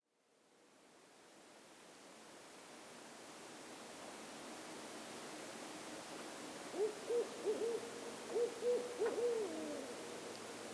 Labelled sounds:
Barred Owl (Strix varia)
- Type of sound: song
- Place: Cardross 2, Cardross, Prince Edward Island, Canada
- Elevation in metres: 20
- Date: 2022-03-06 04:45